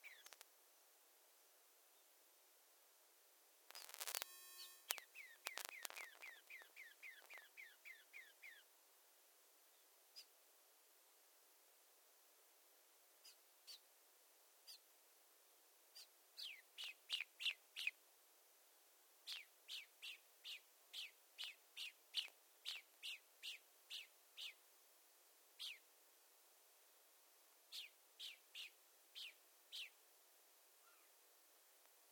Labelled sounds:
Striated Babbler (Argya earlei)
- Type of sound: call